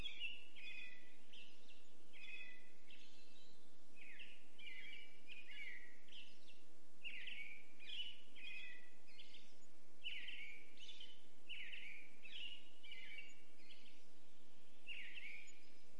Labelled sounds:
American Robin (Turdus migratorius)
- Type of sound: song
- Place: Division No. 10, Subd. C (near Happy Valley-Goose Bay), Division No. 10, Newfoundland and Labrador, Canada
- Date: 2017-05-30 02:00
- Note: American Robin singing